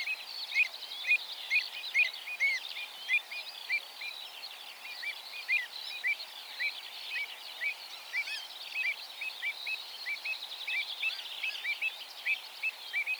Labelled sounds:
Pied Avocet (Recurvirostra avosetta)
- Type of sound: alarm call